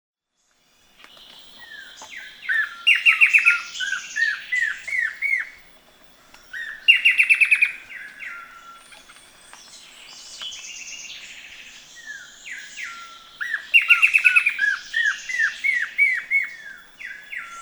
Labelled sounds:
Blackish Antbird (Cercomacroides nigrescens)
- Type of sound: song
- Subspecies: aequatorialis
- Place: Wildsumaco, 5km NW Guagua Sumaco, Napo, Ecuador
- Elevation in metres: 1450
- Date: 2011-01-28 10:20
- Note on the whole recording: Pair of birds singing